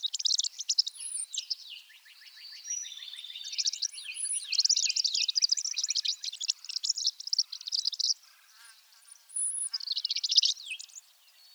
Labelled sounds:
Chipping Sparrow (Spizella passerina)
- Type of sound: subsong
- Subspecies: arizonae
- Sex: male
- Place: San Bernardino National Wildlife Refuge, Cochise County, Arizona, United States
- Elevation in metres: 1100
- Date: 2020-04-10 07:31
- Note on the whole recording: single individual singing while gleaning steadily in a 2 m leafless mesquite on open flats, giving a fairly continuous series of winter/migrant types of little song fragments or subsong or ?; interval shortened at 4:51 by 32 seconds